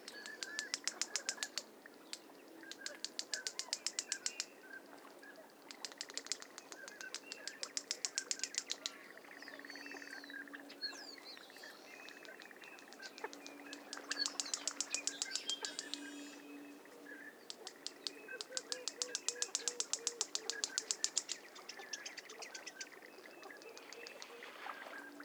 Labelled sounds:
Wren-like Rushbird (Phleocryptes melanops)